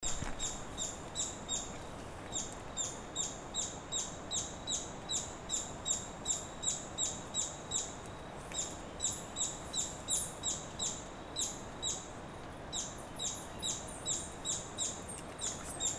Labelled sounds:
Streak-capped Treehunter (Thripadectes virgaticeps)
- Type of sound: song
- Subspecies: magdalenae
- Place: SFF Otun-Quimbaya, Risaralda, Colombia
- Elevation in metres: 1900
- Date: 2018-03-30 07:16